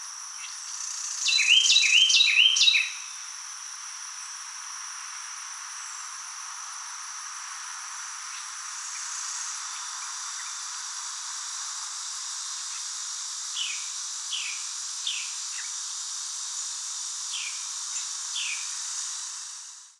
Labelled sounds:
Carolina Wren (Thryothorus ludovicianus)